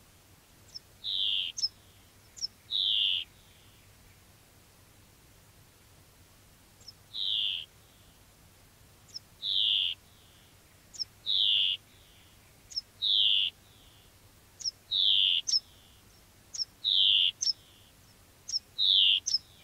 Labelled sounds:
Blyth's Reed Warbler (Acrocephalus dumetorum)